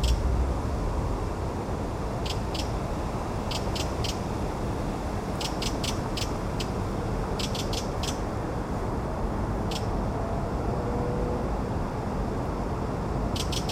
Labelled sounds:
Redwing (Turdus iliacus)
- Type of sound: alarm call